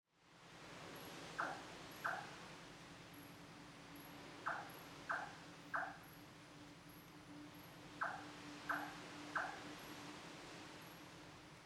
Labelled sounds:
Large-tailed Nightjar (Caprimulgus macrurus)
- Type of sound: call
- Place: Mango Bay, Phú Quốc, Vietnam
- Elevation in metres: 0
- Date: 2016-02-06 00:30